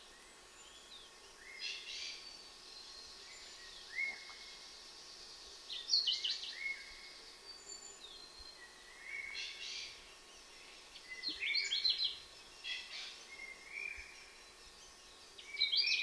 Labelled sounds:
Golden Pheasant (Chrysolophus pictus)
- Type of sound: call